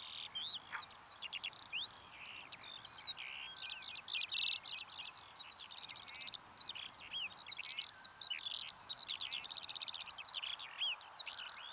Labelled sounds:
Eurasian Skylark (Alauda arvensis)
- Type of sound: song